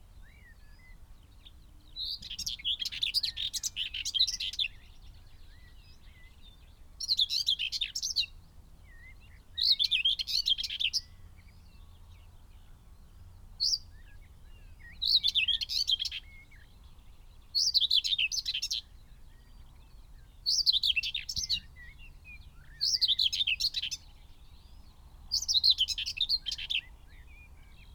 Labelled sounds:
Common Whitethroat (Curruca communis)
- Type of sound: song